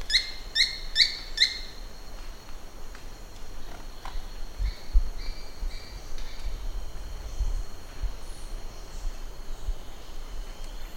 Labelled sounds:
Buff-throated Tody-Tyrant (Hemitriccus rufigularis)
- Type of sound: song